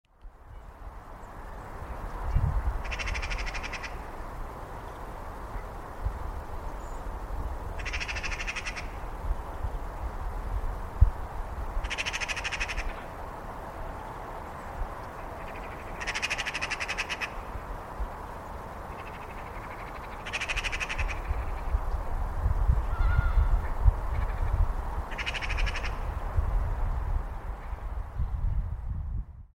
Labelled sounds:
Eurasian Magpie (Pica pica)
- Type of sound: call
- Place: Laajakallio, Kirkkonummi, Uusimaa, Finland
- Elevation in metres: 30
- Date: 2015-01-10 10:25